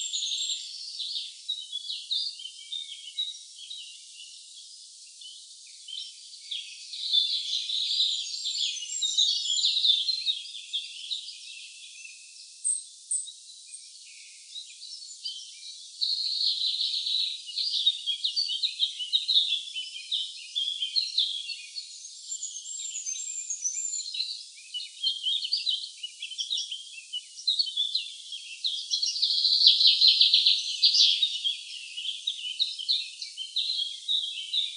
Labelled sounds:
Goldcrest (Regulus regulus)
- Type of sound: song